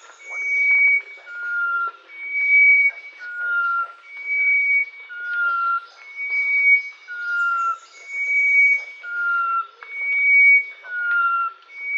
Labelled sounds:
Chestnut-breasted Wren (Cyphorhinus thoracicus)
- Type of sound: alarm call